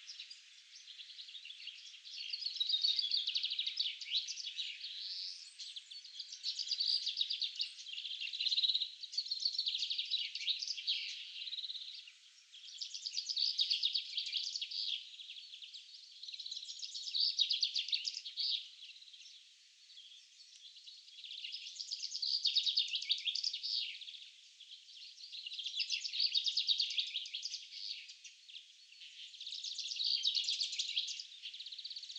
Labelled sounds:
Common Chaffinch (Fringilla coelebs)
- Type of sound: song